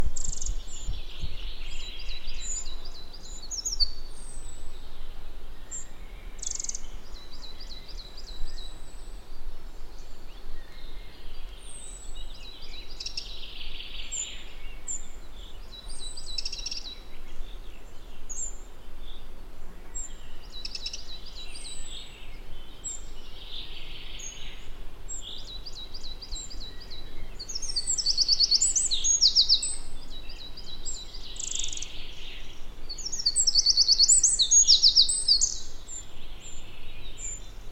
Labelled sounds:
Eurasian Wren (Troglodytes troglodytes)
- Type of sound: call, song
- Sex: female, male
- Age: juvenile
- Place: Gmina Rymanów (near Pulawy), krośnieński, Województwo podkarpackie, Poland
- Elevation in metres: 550
- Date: 2018-06-03 10:00
- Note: family, 2 male's songs at the end